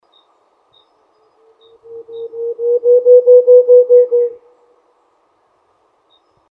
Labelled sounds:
Variegated Antpitta (Grallaria varia)
- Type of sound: song
- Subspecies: intercedens
- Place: Balbina Forest, Bahia, Brazil
- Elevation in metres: 800
- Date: 2011-08-09